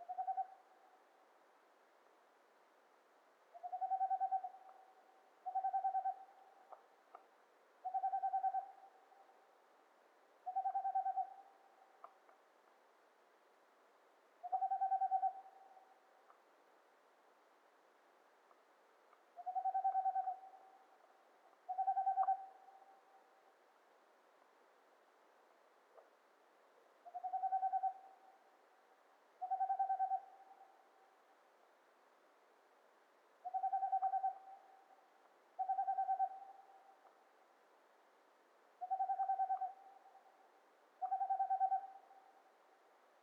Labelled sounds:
Boreal Owl (Aegolius funereus)
- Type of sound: song